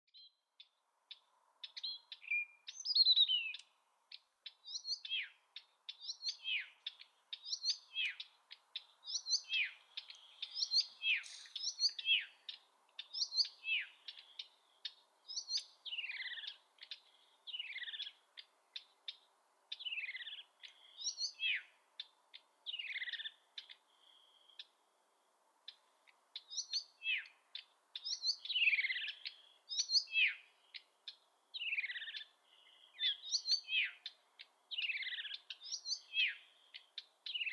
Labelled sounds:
Blyth's Reed Warbler (Acrocephalus dumetorum)
- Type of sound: song
- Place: Fet, Akershus, Norway
- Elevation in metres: 150
- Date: 2014-06-25 00:11